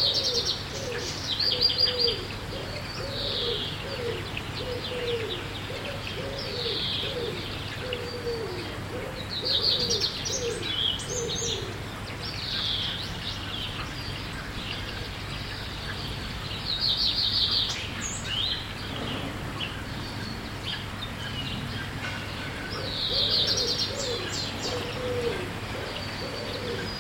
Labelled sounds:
Common Redstart (Phoenicurus phoenicurus)
- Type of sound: song